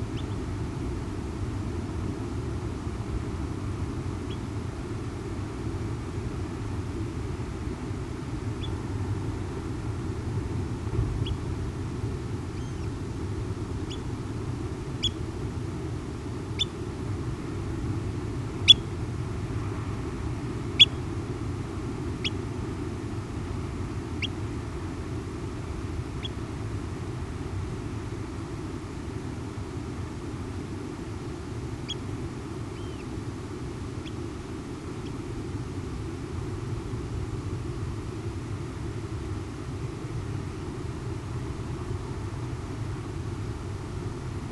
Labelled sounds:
Eurasian Oystercatcher (Haematopus ostralegus)
- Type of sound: nocturnal flight call